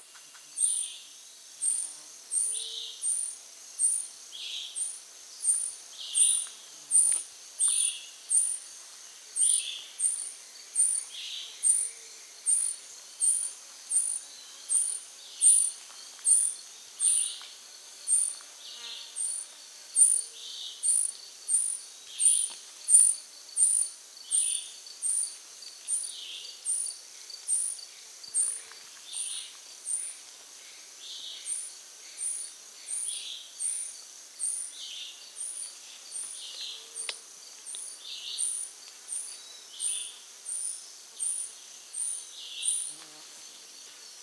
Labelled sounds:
Blue-chinned Sapphire (Chlorestes notata)
- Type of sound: song
- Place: Rio Piauí, Pontes, Feliz Deserto, Alagoas, Brazil
- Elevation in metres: 20
- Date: 2024-01-20 5:41